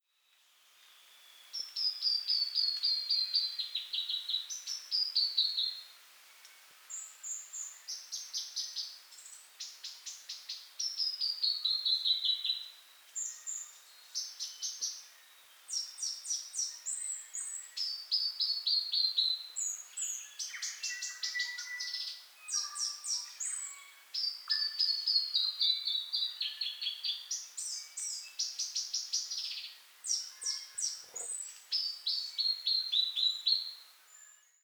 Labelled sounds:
North Island Robin (Petroica longipes)
- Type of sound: song
- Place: Sanctuary Mountain (near Pukeatua), Waipa District, Waikato, New Zealand
- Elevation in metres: 300
- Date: 2018-09-22 14:00